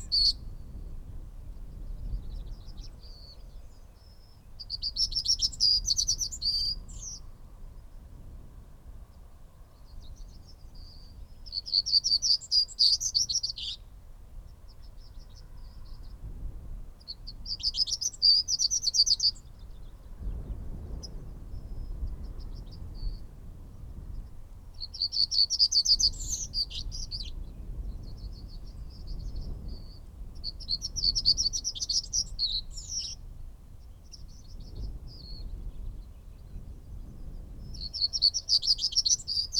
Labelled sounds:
Yellowhammer (Emberiza citrinella)
- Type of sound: song